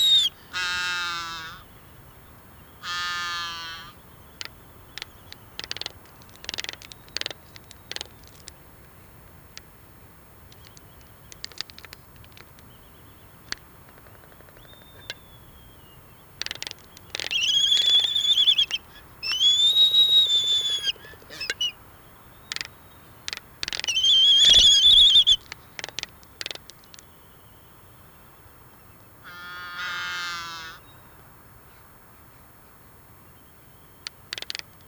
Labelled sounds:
Laysan Albatross (Phoebastria immutabilis)
- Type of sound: call
- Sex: female, male
- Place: Sand Island, Midway Atoll, United States
- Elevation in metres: 0
- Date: 1997-12-25 17:30
- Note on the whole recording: Laysan albatross soundscape ... unfiltered ... parabolic ... pair dancing ... recorder noise ... over modulated